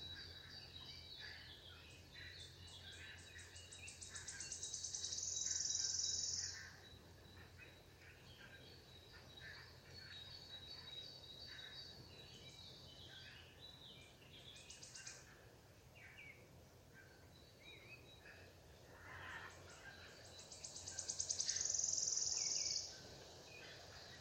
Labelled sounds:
Wood Warbler (Phylloscopus sibilatrix)
- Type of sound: song